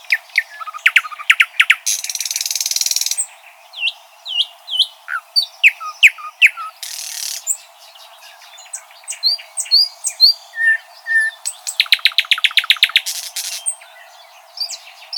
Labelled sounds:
Thrush Nightingale (Luscinia luscinia)
- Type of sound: song